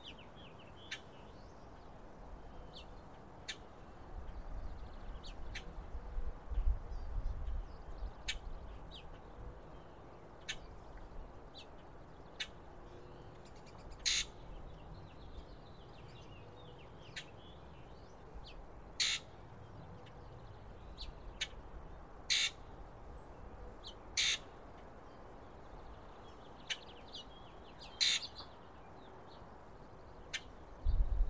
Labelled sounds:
Common Grackle (Quiscalus quiscula)